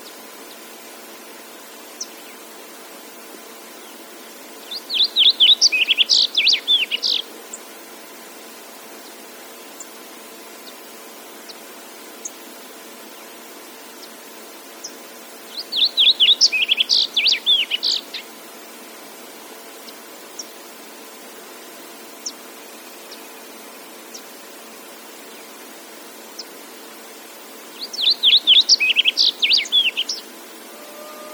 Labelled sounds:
Southern Yellowthroat (Geothlypis velata)
- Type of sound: song